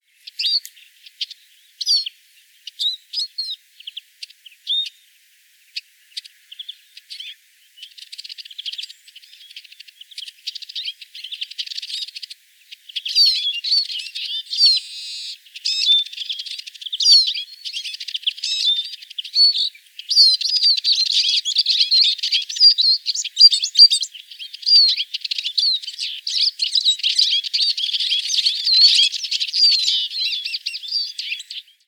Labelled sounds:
Eurasian Siskin (Spinus spinus)
- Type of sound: call, song
- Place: Heide-Ruesdorfer Moor, Dithmarschen, Schleswig-Holstein, Germany
- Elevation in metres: 3
- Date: 2012-02-20
- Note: in a alder group in degenerated bog. One or two singing birds, another calling more an more intensively. Same group as XC95087 and XC95091